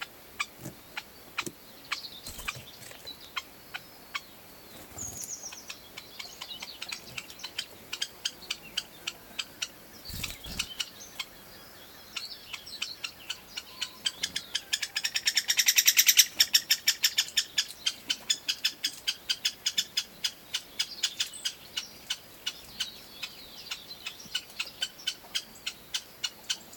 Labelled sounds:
Eurasian Wryneck (Jynx torquilla)
- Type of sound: alarm call
- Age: adult
- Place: Stalīdzāni, Barkavas pagasts, Madona Municipality, Latvia
- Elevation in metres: 90
- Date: 2022-07-04 07:30